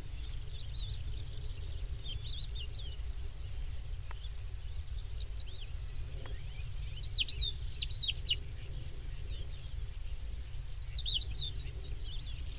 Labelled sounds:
Crested Lark (Galerida cristata)